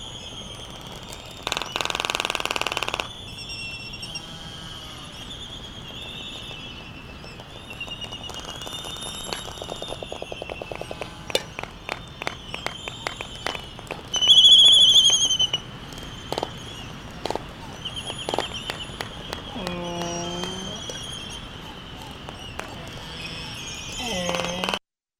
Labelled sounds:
Laysan Albatross (Phoebastria immutabilis)